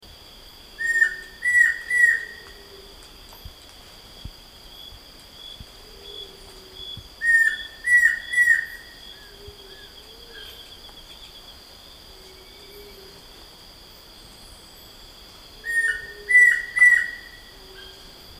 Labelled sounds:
White-bellied Antpitta (Grallaria hypoleuca)
- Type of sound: song
- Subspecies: hypoleuca
- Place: Reinita Azul ProAves reserve, Colombia
- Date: 2012-03-18